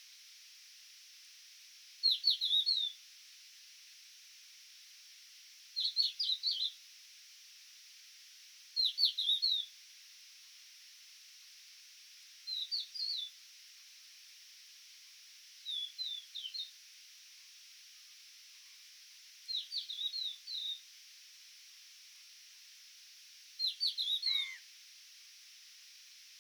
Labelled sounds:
Crested Lark (Galerida cristata)
- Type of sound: call